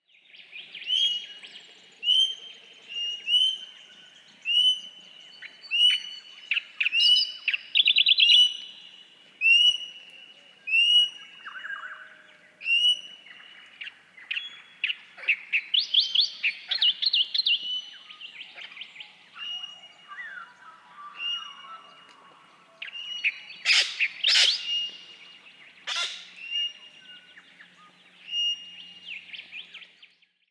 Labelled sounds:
Australian King Parrot (Alisterus scapularis)
- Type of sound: call, song
- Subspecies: scapularis
- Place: Dunn's Swamp, Wollemi National Park, New South Wales, Australia
- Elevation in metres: 650
- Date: 2016-10-24 07:00